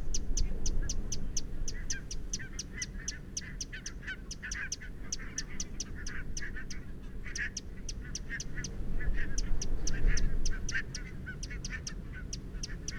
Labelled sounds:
Barnacle Goose (Branta leucopsis)